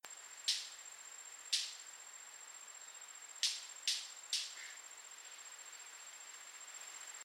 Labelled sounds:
White-collared Manakin (Manacus candei)
- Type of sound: call, song
- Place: Arenal Volcano NP (Observatory Lodge), Alajuela, Costa Rica
- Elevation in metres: 750
- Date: 2019-02-19 13:16